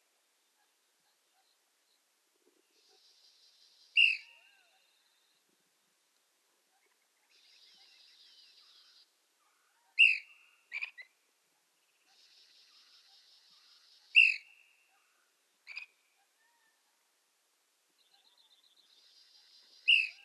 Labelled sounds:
Ash-throated Flycatcher (Myiarchus cinerascens)